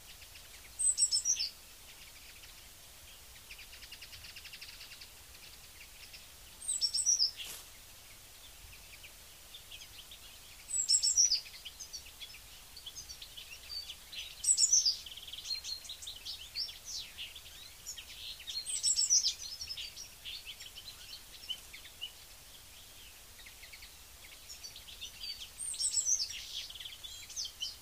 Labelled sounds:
Common Linnet (Linaria cannabina)